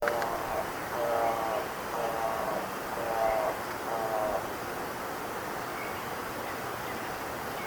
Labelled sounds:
Spot-billed Toucanet (Selenidera maculirostris)
- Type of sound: song
- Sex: male
- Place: Parque Nacional da Serra do Itajaí, Botuverá, Santa Catarina, Brazil
- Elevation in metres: 340
- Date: 2013-09-26 08:55